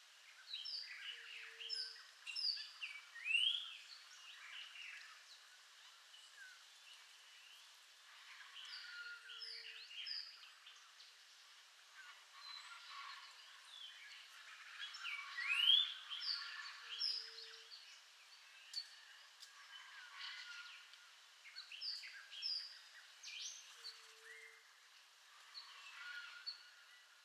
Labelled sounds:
Cinnamon-bellied Saltator (Saltator grandis)